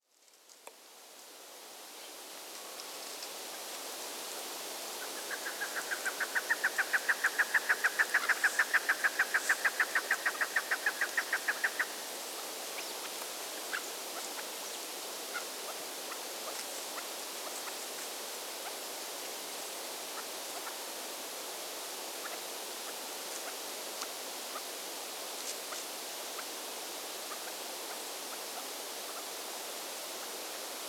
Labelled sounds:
Chukar Partridge (Alectoris chukar)
- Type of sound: call, song
- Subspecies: pubescens
- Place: 千灵山, Beijing, China
- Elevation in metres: 150
- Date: 2023-01-07 11:15
- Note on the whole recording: a flock of a dozen feasting on a grassy slope of a stony mountain in a valley, calling and making foraging sounds